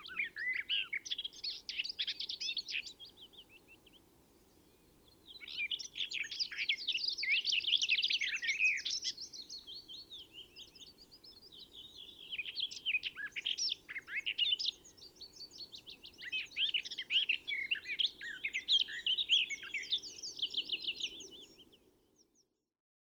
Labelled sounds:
Garden Warbler (Sylvia borin)
- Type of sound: song